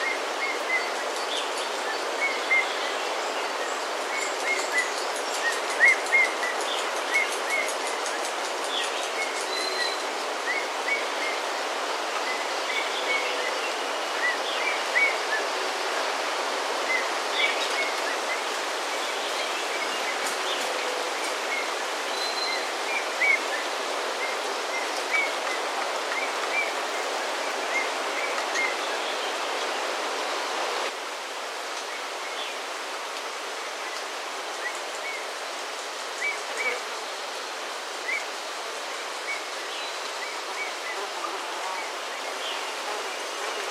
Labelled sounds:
Ornate Hawk-Eagle (Spizaetus ornatus)
- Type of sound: call
- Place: Reserva Biológica das Perobas, Tuneiras do Oeste, Brazil
- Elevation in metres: 500
- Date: 2019-10-12 07:30